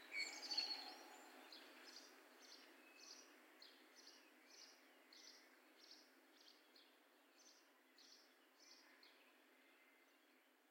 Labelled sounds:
Common Blackbird (Turdus merula)
- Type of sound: song